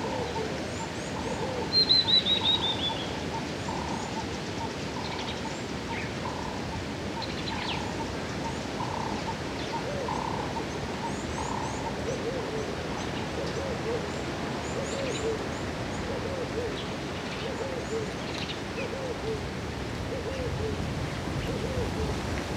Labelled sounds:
Spectacled Weaver (Ploceus ocularis)
- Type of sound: song